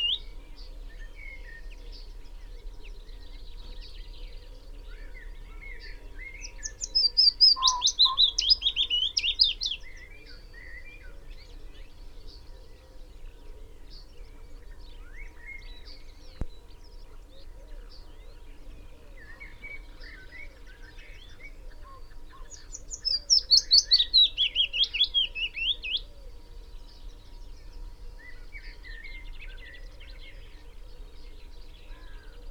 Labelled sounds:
Willow Warbler (Phylloscopus trochilus)
- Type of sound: song